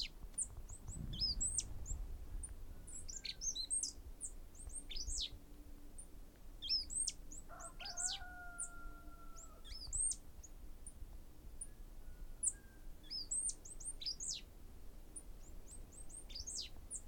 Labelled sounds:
Grey-browed Brushfinch (Arremon assimilis)